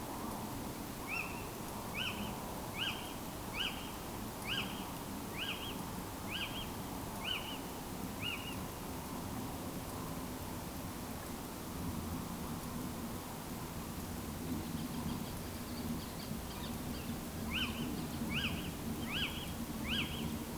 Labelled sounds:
Little Owl (Athene noctua)
- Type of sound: call, song
- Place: Chavenay, Yvelines, Île-de-France, France
- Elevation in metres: 80
- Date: 2020-04-04 03:00